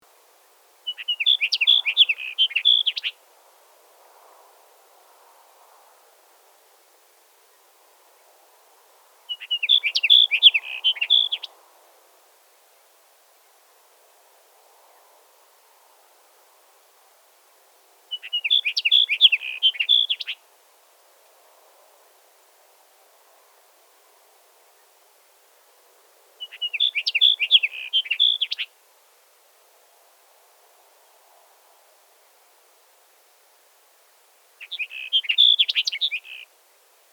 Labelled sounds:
Sagebrush Sparrow (Artemisiospiza nevadensis)
- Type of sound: song
- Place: Paradox Valley, Montrose Co., Colorado, United States
- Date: 2008-04-12 06:30